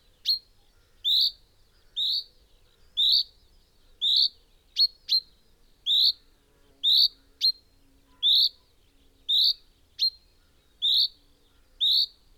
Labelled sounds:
Common Chaffinch (Fringilla coelebs)
- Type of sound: call